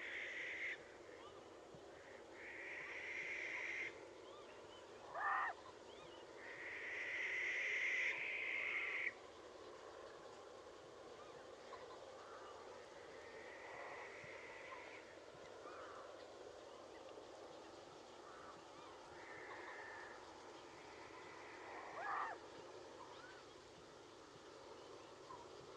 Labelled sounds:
Western Barn Owl (Tyto alba)
- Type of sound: call